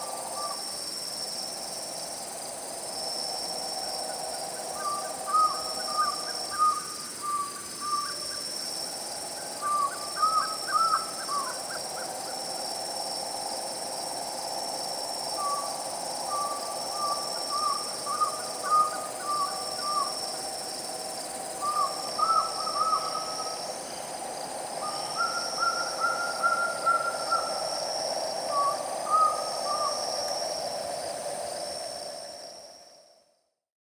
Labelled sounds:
Pale-vented Bush-hen (Amaurornis moluccana)
- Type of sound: song